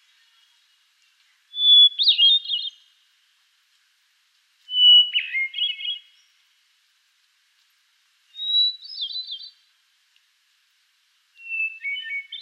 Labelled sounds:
Hermit Thrush (Catharus guttatus)